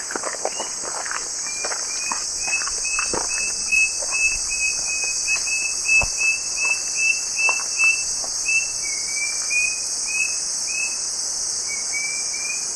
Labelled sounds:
Moluccan Cuckoo (Cacomantis aeruginosus)
- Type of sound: song